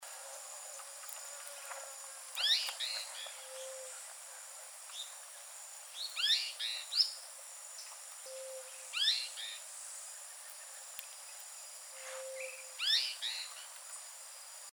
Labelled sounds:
Lesser Kiskadee (Philohydor lictor)
- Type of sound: call
- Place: Caño Lagunilla - Morelia, Caquetá, Colombia
- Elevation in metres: 240
- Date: 2021-01-16 10:00